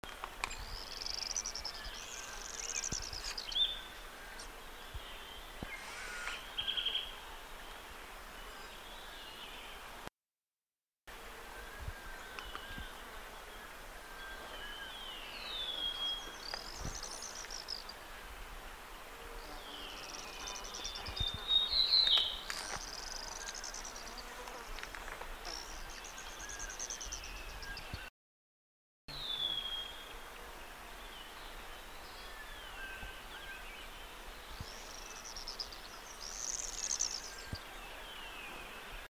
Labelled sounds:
White-tipped Swift (Aeronautes montivagus)
- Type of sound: flight call
- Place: Quebrada Shambo, Zona Reservada Laquipampa, Ferrenafe, Lambayeque, Peru
- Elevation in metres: 1400
- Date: 2006-02-18 8:58
- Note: Group of above 15 birds hunting above forest. Silent parts mask excessive handling noise